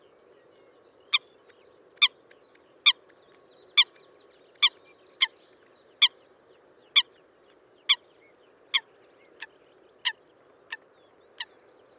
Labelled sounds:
Eurasian Coot (Fulica atra)
- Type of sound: call
- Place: Arrondissement de Tournai-Mouscron (near Brunehaut), Hainaut, Wallonia, Belgium
- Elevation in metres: 50
- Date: 2022-04-14 10:02